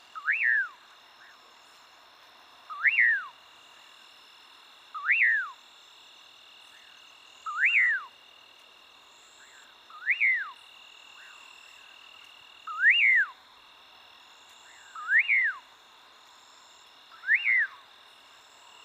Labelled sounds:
Pauraque (Nyctidromus albicollis)
- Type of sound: song